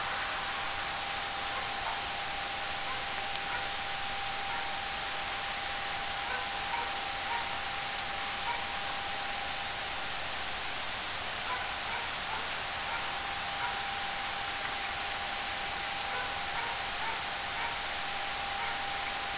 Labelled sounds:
European Robin (Erithacus rubecula)
- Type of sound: nocturnal flight call
- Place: Saint-Vincent-sur-Jard, Vendée, Pays de la Loire, France
- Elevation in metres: 10
- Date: 2020-09-11 04:27